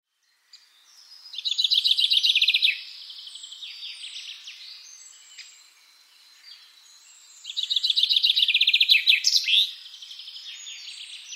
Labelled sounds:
Common Chaffinch (Fringilla coelebs)
- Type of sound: song
- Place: Clingendael Sterrebos e.o, Wassenaar, ZH, Netherlands
- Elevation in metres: 0
- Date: 2013-06-02 05:45
- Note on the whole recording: [Fazantenbos 52.101, 4.338]